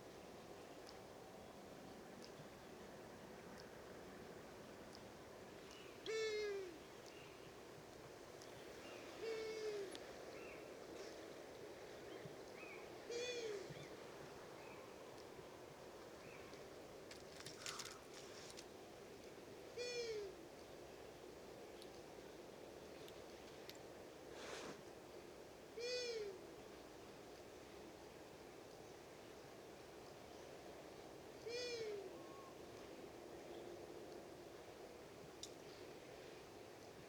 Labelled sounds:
Long-eared Owl (Asio otus)